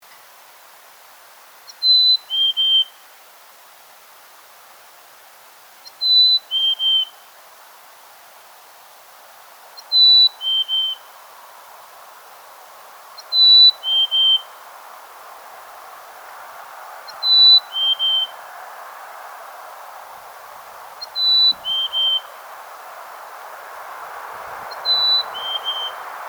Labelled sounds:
Mountain Chickadee (Poecile gambeli)
- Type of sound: song
- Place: Ely, White Pine County, Nevada, United States
- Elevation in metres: 2300
- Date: 2018-06-11 15:00